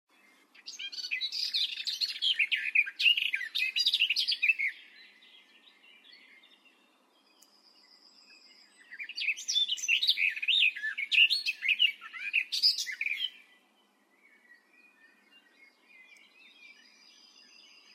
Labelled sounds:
Garden Warbler (Sylvia borin)
- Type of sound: song
- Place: Uppsala, Arike Fyris, Sweden
- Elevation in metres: 50
- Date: 2011-06-06 02:45